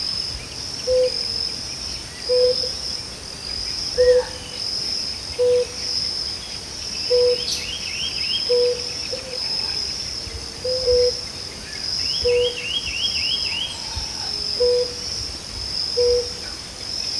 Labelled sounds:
Blue Ground Dove (Claravis pretiosa)
- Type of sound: song
- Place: Reserva Ecológica de Guapi Açu (REGUA), RJ, Brazil
- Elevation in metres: 30
- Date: 2021-12-10 07:50